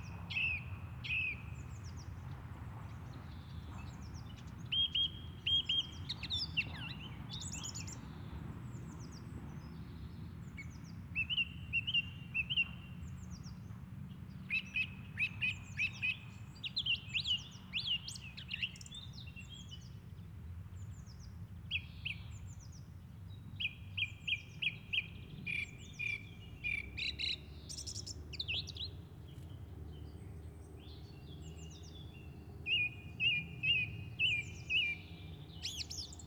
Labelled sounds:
Song Thrush (Turdus philomelos)
- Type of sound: song